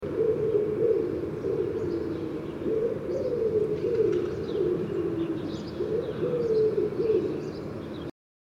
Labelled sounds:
Common Wood Pigeon (Columba palumbus)
- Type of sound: song
- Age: adult
- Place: Villeurbanne, Rhône, Auvergne-Rhône-Alpes, France
- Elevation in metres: 170
- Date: 2020-03-22 07:30